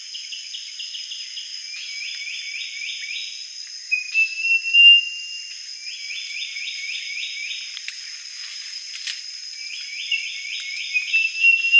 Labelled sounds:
Scaly-breasted Illadopsis (Illadopsis albipectus)
- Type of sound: song